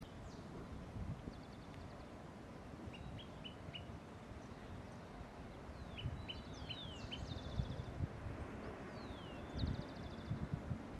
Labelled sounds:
Smoke-colored Pewee (Contopus fumigatus)
- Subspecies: zarumae
- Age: adult
- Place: SAN FRANCISCO DE LA PITA Y Oe9 (near Quito), Distrito Metropolitano de Quito, Pichincha, Ecuador
- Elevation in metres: 3000
- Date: 2020-03-09 15:25
- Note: Desde una percha expuesta cazando insectos, al volver al mismo sitio vocalizaba